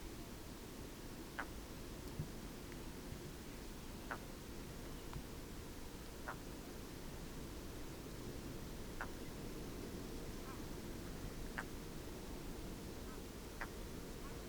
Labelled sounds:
Willow Ptarmigan (Lagopus lagopus)